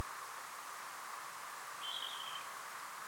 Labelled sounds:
Water Rail (Rallus aquaticus)
- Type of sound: flight call
- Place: Maarn, Utrechtse Heuvelrug, Utrecht, Netherlands
- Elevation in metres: 10
- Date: 2018-06-24 00:00
- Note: recorder runs all night to record calls of nocturnal migrants